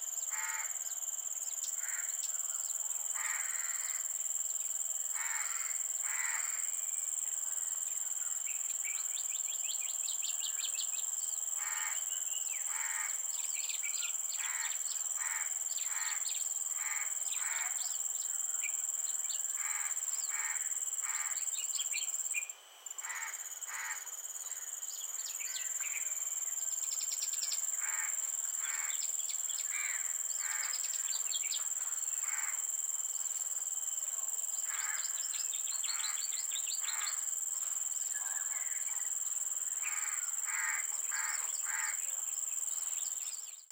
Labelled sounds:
Dusky Warbler (Phylloscopus fuscatus)